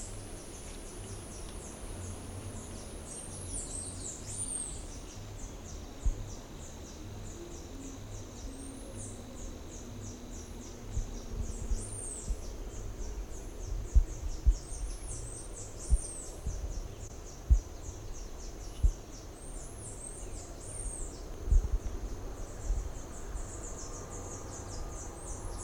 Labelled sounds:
Black-headed Brushfinch (Arremon atricapillus)